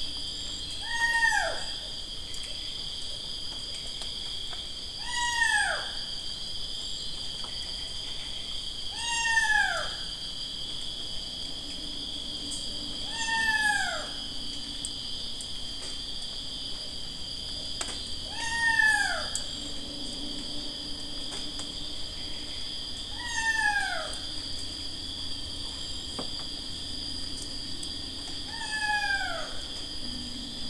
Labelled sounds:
Mottled Owl (Strix virgata)